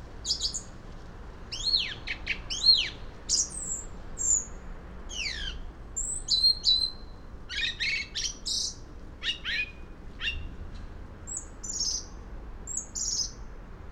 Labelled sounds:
Song Thrush (Turdus philomelos)
- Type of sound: song